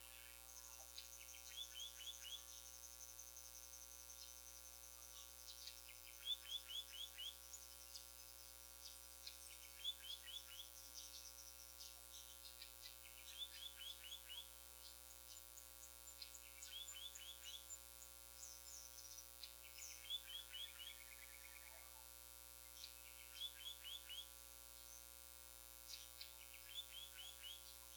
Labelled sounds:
African Yellow Warbler (Iduna natalensis)
- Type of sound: song